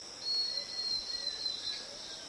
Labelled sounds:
Northern Beardless Tyrannulet (Camptostoma imberbe)
- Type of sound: song
- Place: Finca Olocotón, León, Nicaragua
- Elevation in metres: 30
- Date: 2014-10-05 07:30